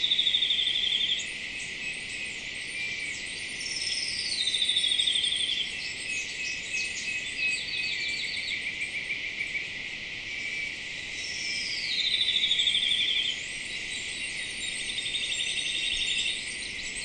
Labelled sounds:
Peruvian Wren (Cinnycerthia peruana)
- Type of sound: song